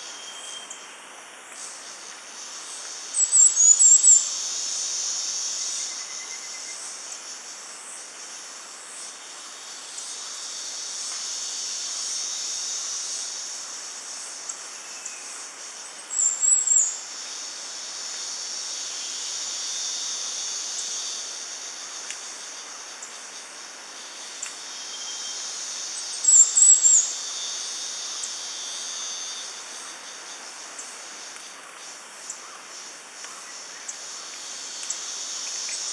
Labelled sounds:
Chestnut-crowned Warbler (Phylloscopus castaniceps)
- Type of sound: song